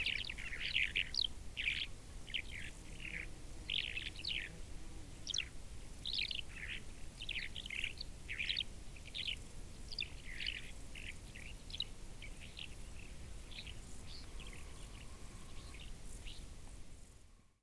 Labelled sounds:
Calandra Lark (Melanocorypha calandra)
- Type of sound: call, flight call
- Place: Arrondissement d'Arles (near Saint-Martin-de-Crau), Bouches-du-Rhône, Provence-Alpes-Côte d'Azur, France
- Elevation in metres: 20
- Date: 2021-08-03 13:00
- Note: Calls from small groups of birds during short flights